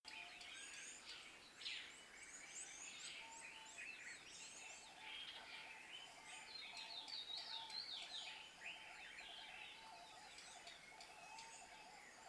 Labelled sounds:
Red-cheeked Cordon-bleu (Uraeginthus bengalus)
- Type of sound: song
- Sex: male
- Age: adult
- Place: Mbam et Djerem National Park, WCS headquarters, Cameroon
- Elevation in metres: 850
- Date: 2019-03-13 06:00
- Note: Same male? as XC530262